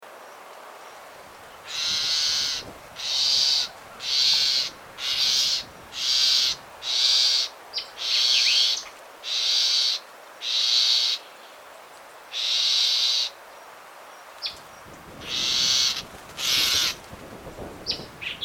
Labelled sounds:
Thick-billed Vireo (Vireo crassirostris)
- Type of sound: call
- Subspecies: cubensis
- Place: Cayo Peradon Grande, Cuba
- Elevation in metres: 0
- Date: 2015-04-20